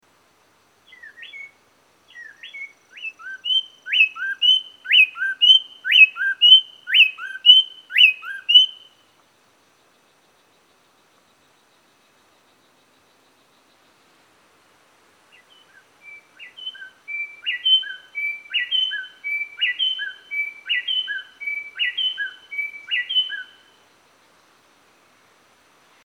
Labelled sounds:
Stripe-breasted Wren (Cantorchilus thoracicus)
- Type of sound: song
- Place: La Selva biological station, Heredia, Costa Rica
- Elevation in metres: 60
- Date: 2019-01-31